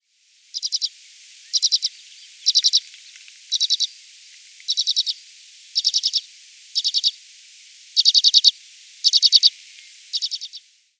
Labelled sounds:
Common Redpoll (Acanthis flammea)
- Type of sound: flight call
- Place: Træna, Nordland, Norway
- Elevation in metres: 0
- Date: 2015-05-25 10:30